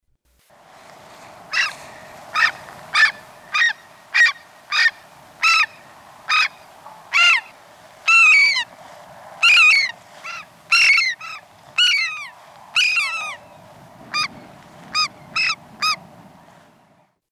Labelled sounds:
Andean Gull (Chroicocephalus serranus)
- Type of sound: flight call
- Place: Napo: Antisana, Ecuador
- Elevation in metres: 4000
- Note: Moore et al. 2013: Bird Sounds of Ecuador DVD 4 birds